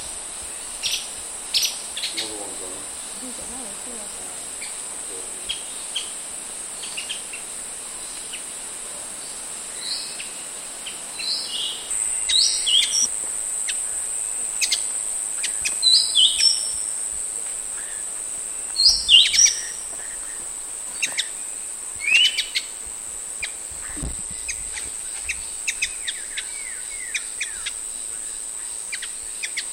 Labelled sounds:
Streaked Spiderhunter (Arachnothera magna)
- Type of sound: call, song
- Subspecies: pagodarum
- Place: Fraser's Hill, Pahang, Malaysia
- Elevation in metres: 1200
- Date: 2014-07-25 15:30